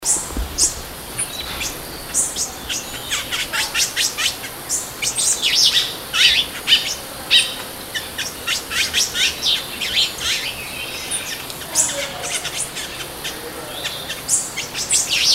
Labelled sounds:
Scarlet-rumped Tanager (Ramphocelus passerinii)
- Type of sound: call
- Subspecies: costaricensis
- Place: Estación Biológica Las Cruces, San Vito de Coto Brus, Puntarenas, Costa Rica
- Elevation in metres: 1500
- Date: 2012-07-06